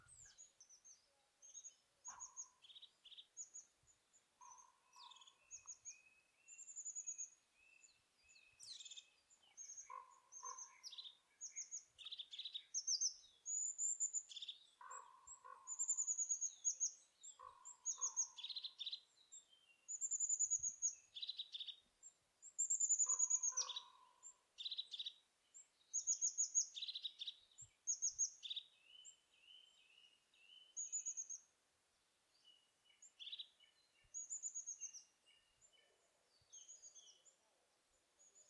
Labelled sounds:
European Crested Tit (Lophophanes cristatus)
- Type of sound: alarm call, call, song
- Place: Stari Grad Sarajevo (near Sarajevo), Kanton Sarajevo, Federation of Bosnia and Herzegovina, Bosnia Herzegovina
- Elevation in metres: 1100
- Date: 2018-04-16 13:00